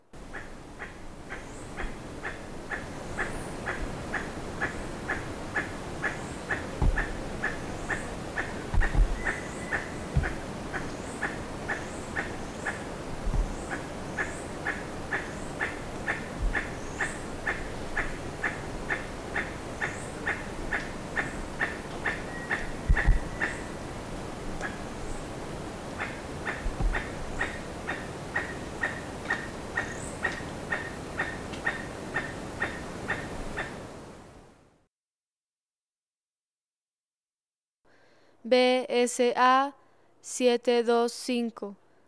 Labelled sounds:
White-throated Toucanet (Aulacorhynchus albivitta)
- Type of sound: song
- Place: PNN Alto Guanentá-Reserva Cachalú, Encino, Santander, Colombia
- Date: 1994-10-01